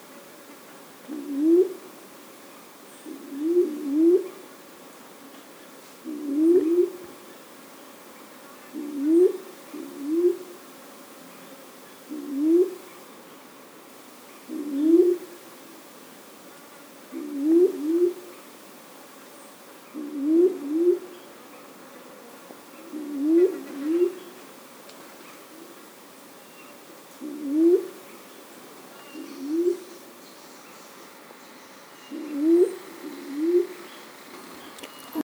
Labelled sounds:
Red-eared Fruit Dove (Ptilinopus fischeri)
- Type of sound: song